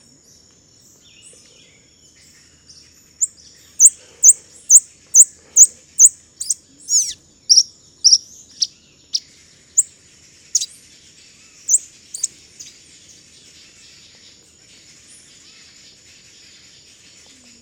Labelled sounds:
Scaly-breasted Hummingbird (Phaeochroa cuvierii)
- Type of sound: song